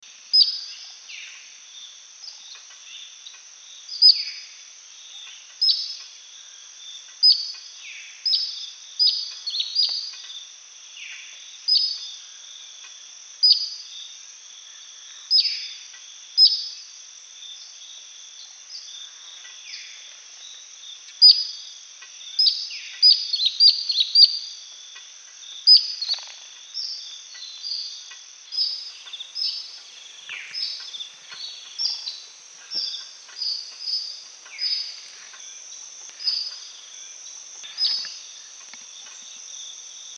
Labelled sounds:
Cinnamon-chested Bee-eater (Merops oreobates)
- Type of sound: song
- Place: Arusha National Park, road to Ngurdoto Crater, Arusha Region, Tanzania
- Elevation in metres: 1600
- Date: 2017-11-09 14:18